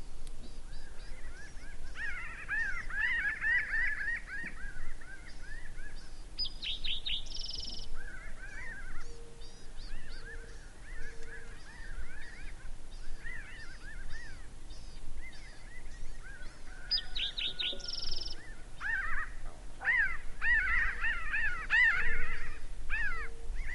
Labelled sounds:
Pinyon Jay (Gymnorhinus cyanocephalus)
- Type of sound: song